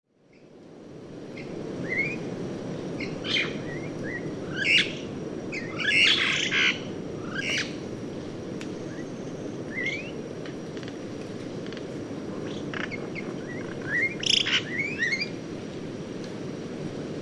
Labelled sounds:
Common Myna (Acridotheres tristis)
- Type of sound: call, song
- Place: Coastal Rainforest, Lake Te Roto area, Atiu, Cook Islands, New Zealand
- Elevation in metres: 20
- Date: 2012-08-01 08:21
- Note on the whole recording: Same birds as XC 110968. Birds chattering while foraging in flowering tulip tree. Recording equipment: Telinga Pro 7 Stereo Dat Mic, Sound devices 702